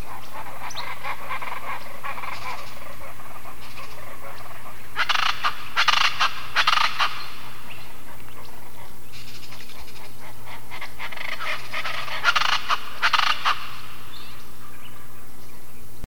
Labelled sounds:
West Mexican Chachalaca (Ortalis poliocephala)
- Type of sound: song